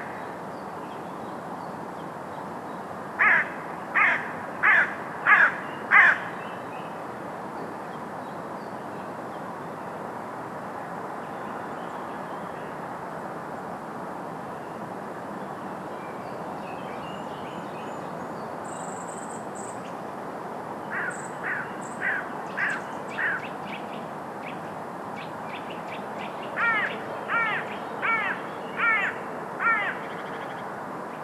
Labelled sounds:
Carrion Crow (Corvus corone)
- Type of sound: call